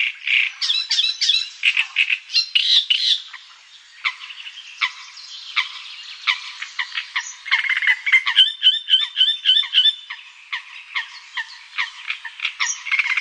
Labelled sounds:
Great Reed Warbler (Acrocephalus arundinaceus)
- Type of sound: song